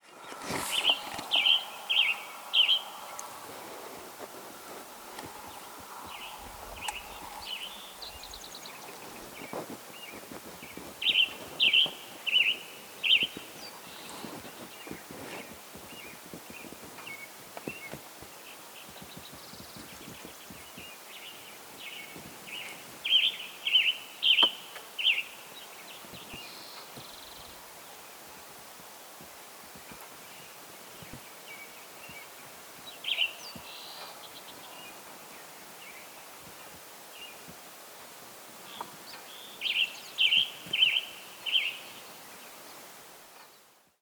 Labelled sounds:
Western Tanager (Piranga ludoviciana)
- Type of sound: song
- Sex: male
- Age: adult
- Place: Bosque del Oso SWA, Las Animas Cty, Colorado, United States
- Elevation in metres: 2200
- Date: 2018-06-21 13:05
- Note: Natural vocalization of two birds, same as XC537678